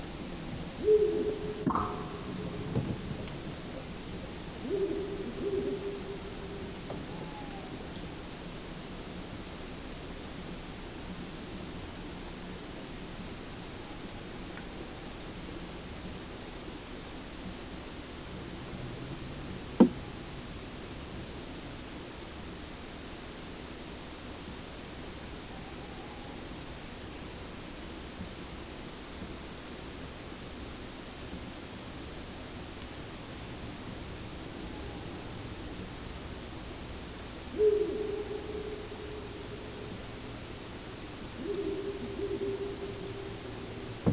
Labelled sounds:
Ural Owl (Strix uralensis)
- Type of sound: song
- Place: Gisslaren, Uppland, Sweden
- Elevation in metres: 30
- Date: 2021-02-28 21:08
- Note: Slaguggla SNR 23dB(A)